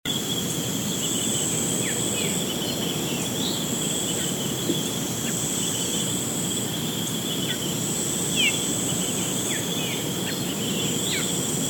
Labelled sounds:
Olivaceous Saltator (Saltator olivascens)
- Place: Isla de Tierra Bomba, Colombia
- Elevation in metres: 100
- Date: 1996-01-08